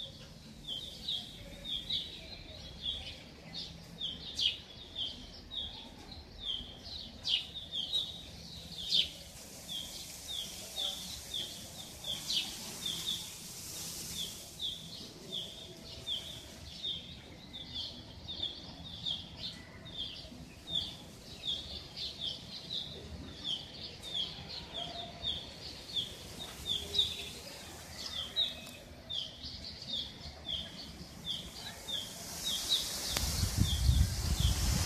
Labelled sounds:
Blue Rock Thrush (Monticola solitarius)
- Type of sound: call